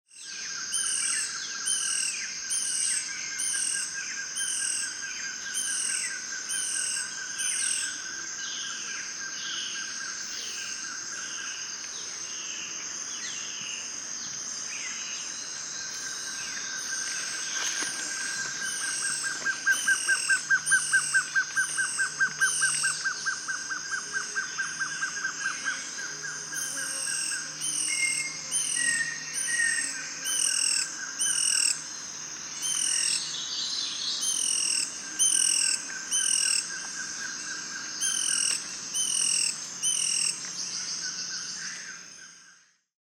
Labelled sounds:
Violet-bellied Hummingbird (Chlorestes julie)
- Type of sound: song
- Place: Plantation trail, Panama
- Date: 2015-02-21 5:30